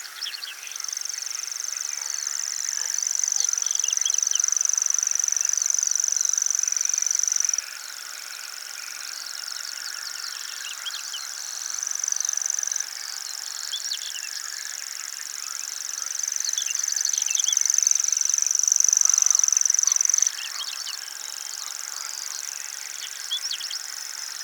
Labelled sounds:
Common Grasshopper Warbler (Locustella naevia)
- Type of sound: song
- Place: Chrząstowice, Opole Voivodeship, Poland
- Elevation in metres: 160
- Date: 2023-05-21 21:11